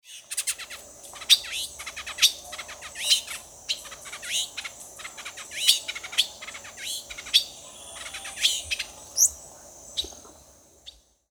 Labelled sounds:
Silver-beaked Tanager (Ramphocelus carbo)
- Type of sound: alarm call
- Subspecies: carbo
- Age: adult
- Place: Manaus, Manaus, Amazonas, Brazil
- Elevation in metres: 70
- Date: 2021-05-02 16:51
- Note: A couple of males vocalizing intensely and fighting in a dense thicket at an old secondary terra firme forest border along with a group of M.surinama and I.punctata